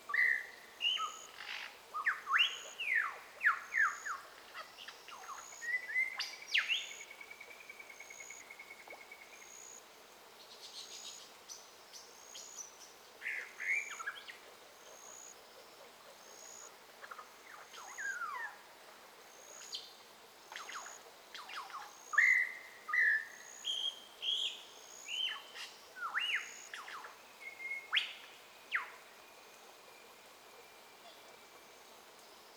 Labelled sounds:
Superb Lyrebird (Menura novaehollandiae)
- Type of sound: call